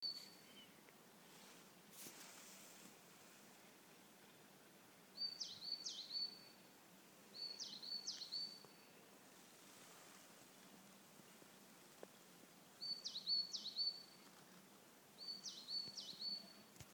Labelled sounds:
Coal Tit (Periparus ater)
- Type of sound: song
- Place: Capileira, Granada, Andalucía, Spain
- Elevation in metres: 1400
- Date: 2010-05-06 04:30
- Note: This bird was singing somewhere very near the bus stop in Capileira, Spain, in La Alpujarra mountain region. It was well before sunrise (very dark), though there were a few streetlights on. There was only the one bird singing, no other birds were heard in response